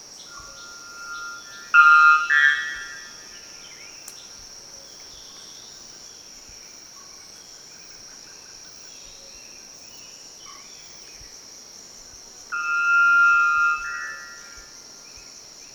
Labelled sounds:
White Bellbird (Procnias albus)
- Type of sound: lekking bird